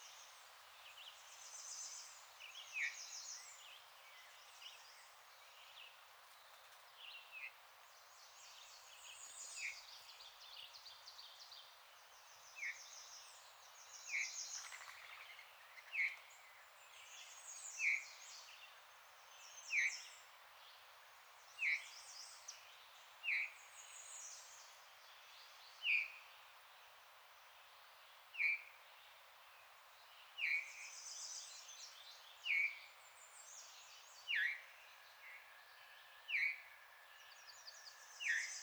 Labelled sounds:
Veery (Catharus fuscescens)
- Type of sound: call